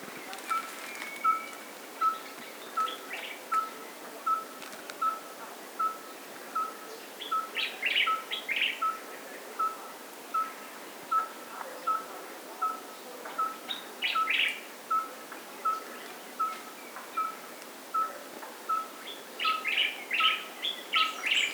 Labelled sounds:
Yellow-fronted Tinkerbird (Pogoniulus chrysoconus)
- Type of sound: song
- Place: Coagri, Quinhámel, Biombo, Guinea-Bissau
- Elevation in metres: 10
- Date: 2019-03-10 09:00